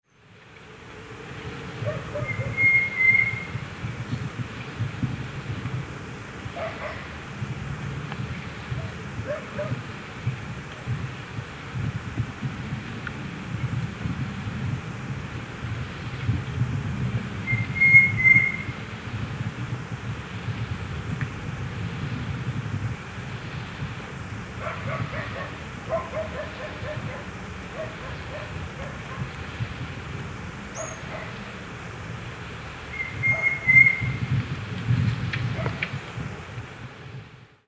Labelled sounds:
Yellow-breasted Antpitta (Grallaria flavotincta)
- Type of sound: song
- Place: Pichincha: between Tandayapa and Mindo, Ecuador
- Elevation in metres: 1975
- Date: 1997-03-06 15:00